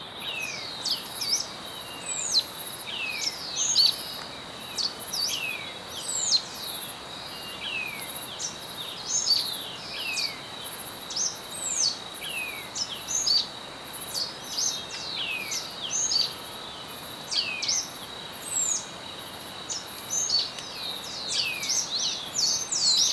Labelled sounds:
White-naped Brushfinch (Atlapetes albinucha)
- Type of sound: dawn song
- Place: Alto Bonito, Cañón del río Barbas, Vereda Cruces, Filandia, Quindío, Colombia
- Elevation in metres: 1850
- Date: 2009-03-14 05:45
- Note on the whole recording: OHM_052 _B0519